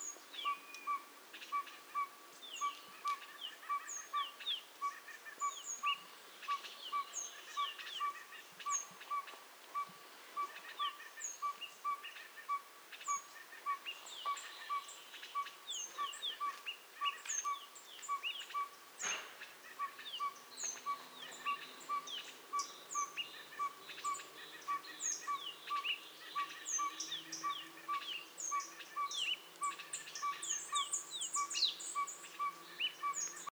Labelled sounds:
Mountain Pygmy Owl (Glaucidium gnoma)
- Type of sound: call